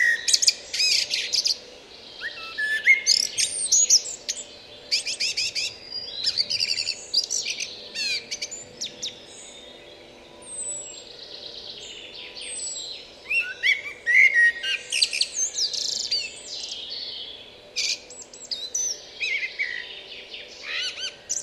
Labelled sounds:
Common Blackbird (Turdus merula)